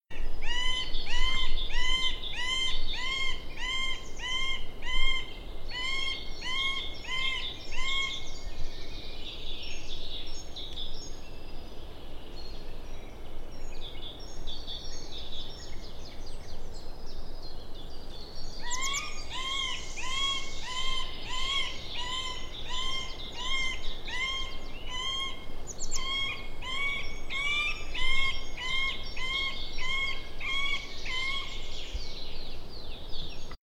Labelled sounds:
Middle Spotted Woodpecker (Dendrocoptes medius)
- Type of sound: song
- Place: Gmina Goniądz (near Wólka Piaseczna), moniecki, podlaskie, Poland
- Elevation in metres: 110
- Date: 2018-04-18 11:30